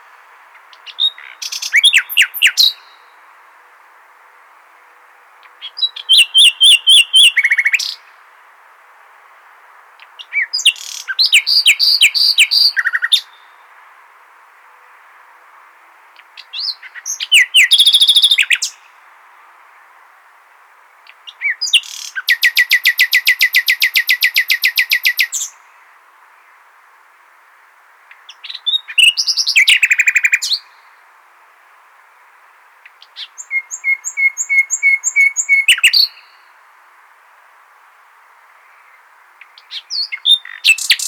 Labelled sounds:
Common Nightingale (Luscinia megarhynchos)
- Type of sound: song